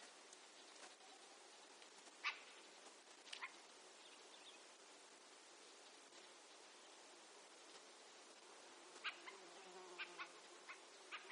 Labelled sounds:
Canada Jay (Perisoreus canadensis)
- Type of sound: call